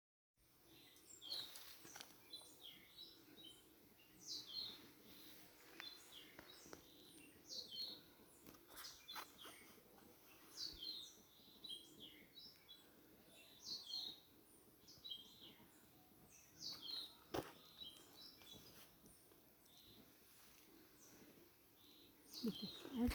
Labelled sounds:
Orange-billed Nightingale-Thrush (Catharus aurantiirostris)
- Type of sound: song
- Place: Vda. Las Colonias, Fonseca, La Guajira, Colombia
- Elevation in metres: 1400
- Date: 2021-02-14 13:12